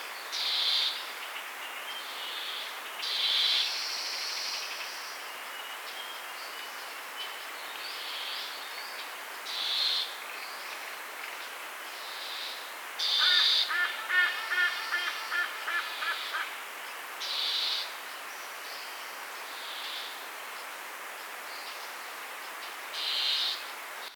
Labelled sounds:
Black-fronted Bushshrike (Chlorophoneus nigrifrons)
- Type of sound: call